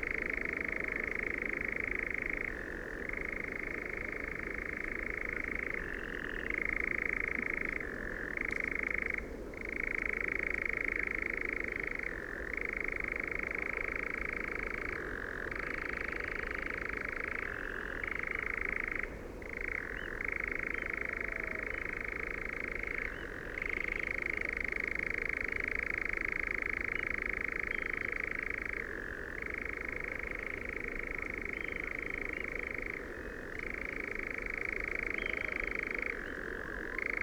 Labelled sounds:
European Nightjar (Caprimulgus europaeus)
- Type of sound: song